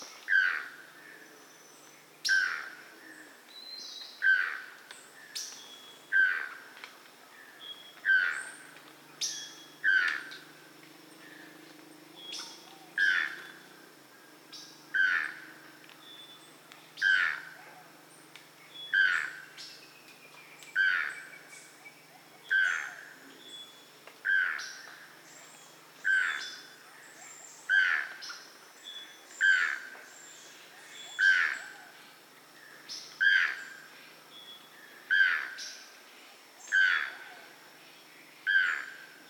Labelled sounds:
Channel-billed Toucan (Ramphastos vitellinus)
- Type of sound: song
- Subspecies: culminatus
- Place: Palermo, Bolivia
- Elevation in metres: 190
- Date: 2021-05-14 07:42
- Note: Tall riverine forest